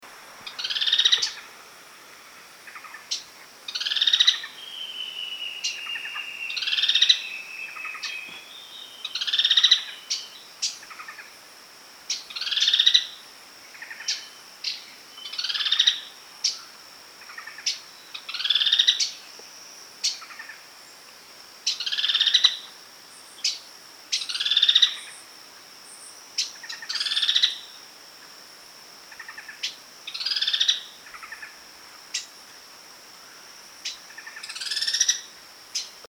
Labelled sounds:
Blackish-headed Spinetail (Synallaxis tithys)
- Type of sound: call, song
- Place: Jorupe NR, Loja, Ecuador
- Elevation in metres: 650
- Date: 2018-03-26